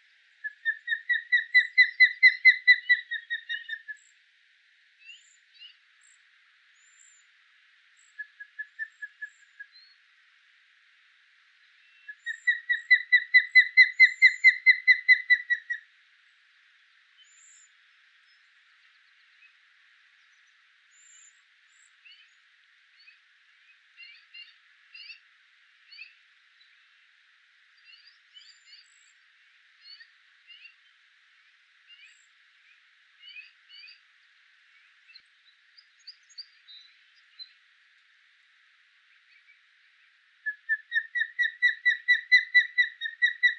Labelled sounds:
Western Osprey (Pandion haliaetus)
- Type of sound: call